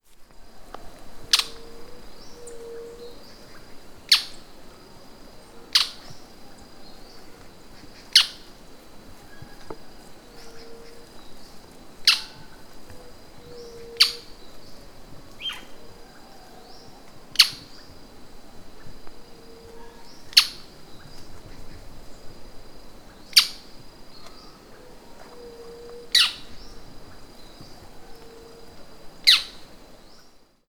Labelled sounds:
Canebrake Groundcreeper (Clibanornis dendrocolaptoides)
- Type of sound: song
- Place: Parque Provincial Araucaria, San Pedro, Misiones, Argentina
- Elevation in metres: 550
- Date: 2017-05-25 09:00
- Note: Un individuo vocalizando desde una capuera en un claro, posado a muy baja altura